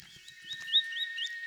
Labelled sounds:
Spotted Sandpiper (Actitis macularius)
- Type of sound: call
- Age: adult
- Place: San Pablo Etla, San Pablo Etla, Oaxaca, Mexico
- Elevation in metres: 1700
- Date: 2021-05-09 12:30